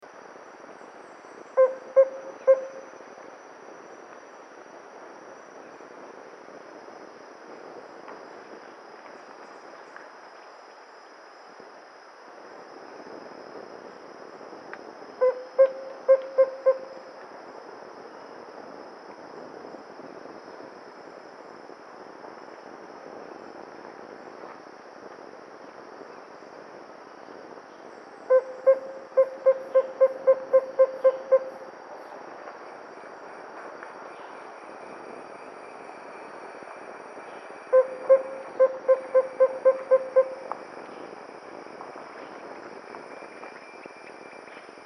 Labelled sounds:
Red-crowned Barbet (Psilopogon rafflesii)
- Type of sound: song
- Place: Way Kambas NP, Lampung, Sumatra, Indonesia
- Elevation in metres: 30
- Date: 2016-07-14 16:21